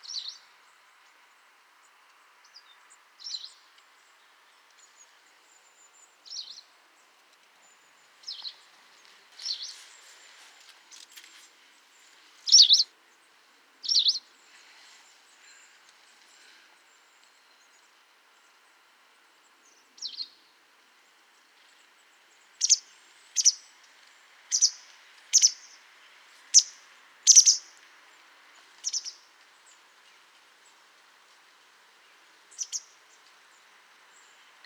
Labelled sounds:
White Wagtail (Motacilla alba)
- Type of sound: call, flight call, song
- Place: Herblay, Val-d'Oise, Île-de-France, France
- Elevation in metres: 20
- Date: 2019-01-05 09:00